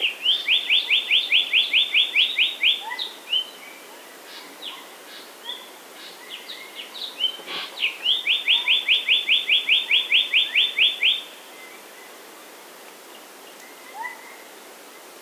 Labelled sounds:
Ashy Drongo (Dicrurus leucophaeus)
- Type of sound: song